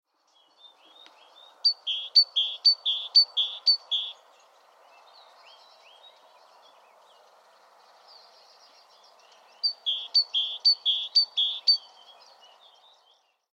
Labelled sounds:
Great Tit (Parus major)
- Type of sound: song
- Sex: male
- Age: adult
- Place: Camiño das Novais Covas- Vilardesilva, Rubiá, Galicia, Spain
- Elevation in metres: 440
- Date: 2023-04-03 14:30